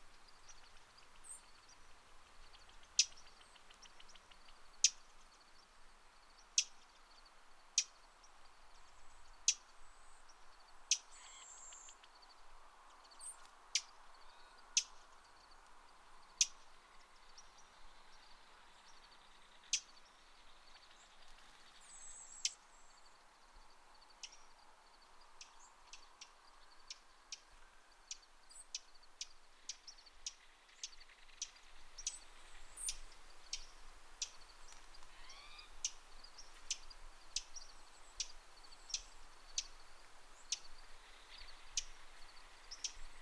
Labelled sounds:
Sooty Fox Sparrow (Passerella unalaschcensis)
- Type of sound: call